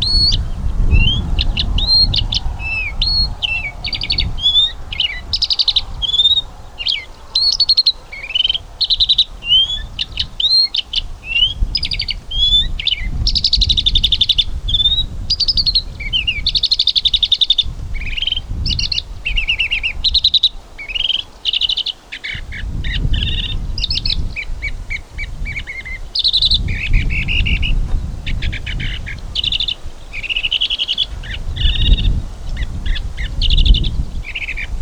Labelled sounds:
Melodious Lark (Mirafra cheniana)